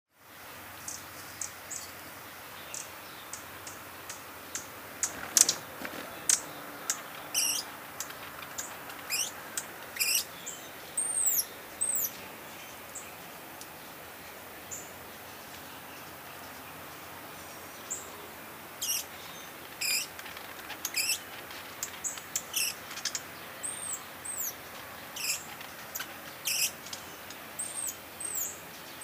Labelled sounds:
Buff-bellied Hummingbird (Amazilia yucatanensis)
- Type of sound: flight call, song
- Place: Castellow Hammock Park, Miami-Dade County, Florida, United States
- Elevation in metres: 0
- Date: 2016-01-31 10:16
- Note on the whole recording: flight then song while perched winter vagrant